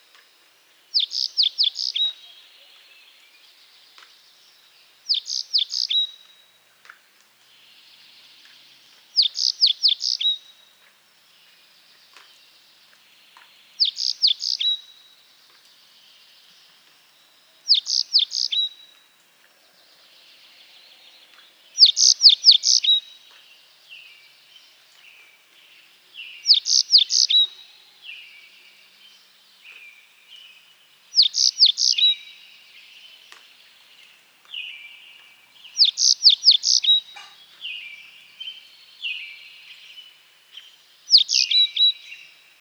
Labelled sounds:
Yellow-eyed Junco (Junco phaeonotus)
- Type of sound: song